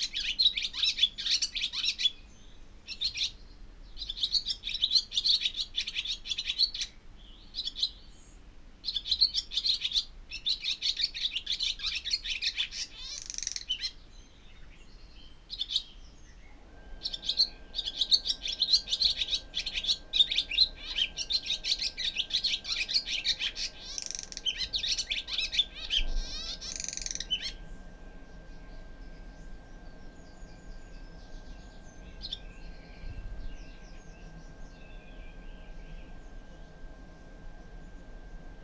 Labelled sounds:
Barn Swallow (Hirundo rustica)
- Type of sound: song